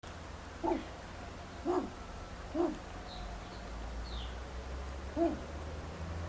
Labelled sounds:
Northern Bald Ibis (Geronticus eremita)
- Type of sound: call
- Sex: female, male
- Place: frontera, cádiz, andalucía, Spain
- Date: 2017-03-01